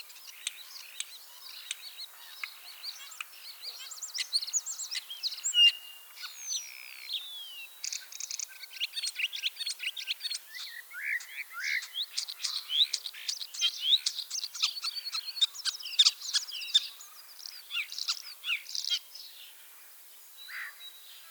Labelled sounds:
Common Starling (Sturnus vulgaris)